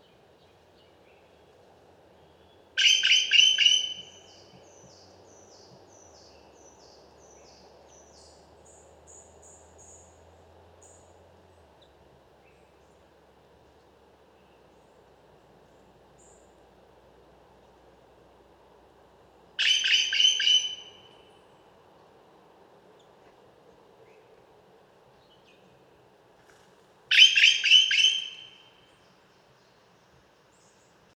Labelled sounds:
Grey Currawong (Strepera versicolor)
- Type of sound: call